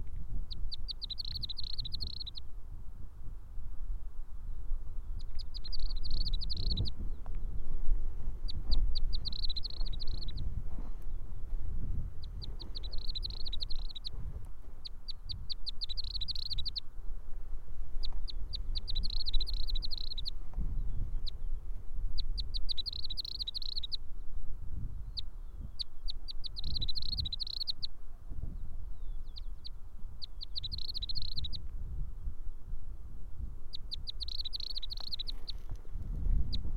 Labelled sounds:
Buff-winged Cinclodes (Cinclodes fuscus)
- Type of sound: song